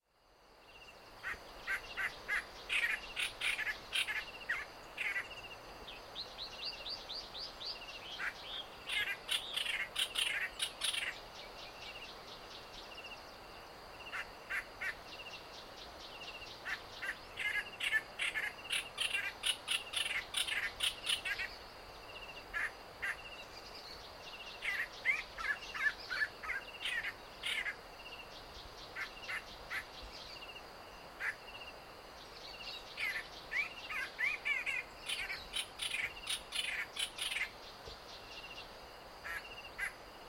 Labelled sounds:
Terrestrial Brownbul (Phyllastrephus terrestris)
- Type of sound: call
- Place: Bushbuckridge (near Sabie Park), Ehlanzeni, Mpumalanga, South Africa
- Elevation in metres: 320
- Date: 2017-03-28 06:00
- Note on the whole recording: Calling at dawn; a single bird in medium tree quite high up (c20')